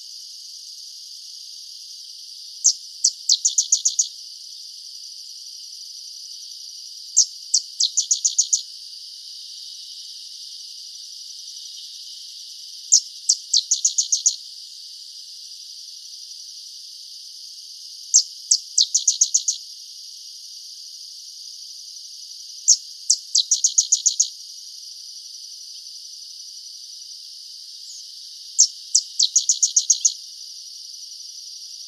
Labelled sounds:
Sedge Wren (Cistothorus stellaris)
- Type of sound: song